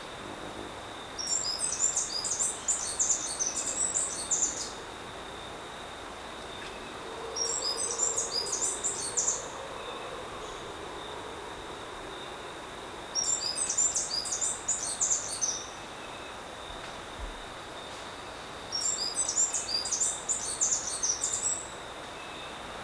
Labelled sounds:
Andean Emerald (Uranomitra franciae)
- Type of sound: song
- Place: Parque Regional Barbas-Bremen, Filandia, Quindio. Sector Barbas, Colombia
- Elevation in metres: 1800
- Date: 2007-11-18 13:45
- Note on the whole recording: Ref OHM008A 1502. Tres individuos perchados en estrato medio. Regrabacion de XC130450. Vocalización Natural. Bosque montano bajo